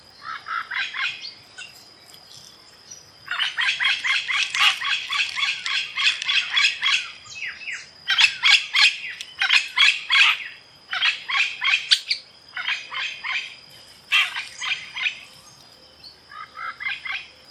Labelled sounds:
Orange-winged Amazon (Amazona amazonica)
- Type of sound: song
- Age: adult
- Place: Setor Samambaia, mata seca, perto da UFG-Agronomia, Goiânia-Goiás, Brazil
- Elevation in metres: 750
- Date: 2021-12-08 7:06